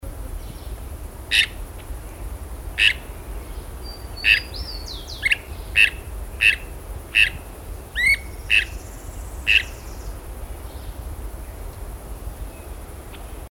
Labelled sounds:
Brown-crested Flycatcher (Myiarchus tyrannulus)
- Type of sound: call
- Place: Santiago del Estero: Destacamento Aybal, PN Copo, Argentina
- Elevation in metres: 160
- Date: 2021-11-12 09:22